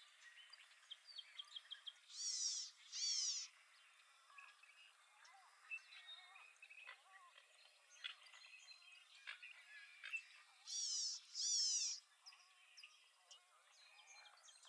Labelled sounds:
California Gnatcatcher (Polioptila californica)
- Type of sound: call